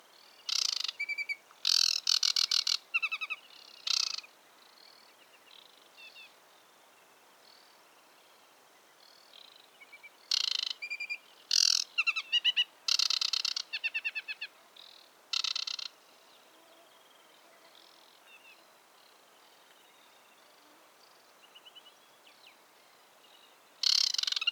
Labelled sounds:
Aquatic Warbler (Acrocephalus paludicola)
- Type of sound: song
- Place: Lawki Swamp, Biebrzanski NP, Gmina Trzcianne (near Stójka), moniecki, podlaskie, Poland
- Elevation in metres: 100
- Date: 2020-07-04 21:30